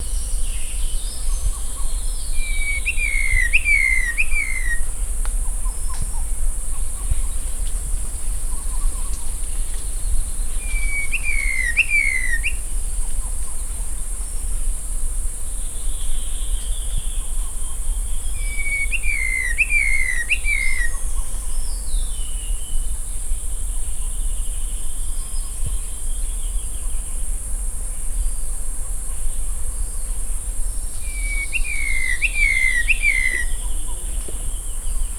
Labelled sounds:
Forest Rock Thrush (Monticola sharpei)
- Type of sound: song
- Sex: male
- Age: adult
- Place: Bemanevika, Bealanana District, Mahajanga Province, Madagascar
- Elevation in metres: 1600
- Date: 2020-11-29 08:40